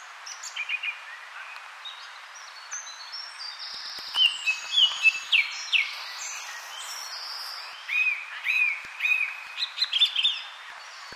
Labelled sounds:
Song Thrush (Turdus philomelos)
- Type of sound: song